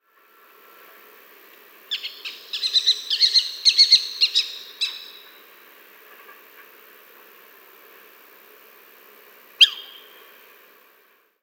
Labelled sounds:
Little Owl (Athene noctua)
- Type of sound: nocturnal flight call
- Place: Bardanac (near Pessac), Gironde, Nouvelle-Aquitaine, France
- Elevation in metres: 30
- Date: 2021-09-21 01:30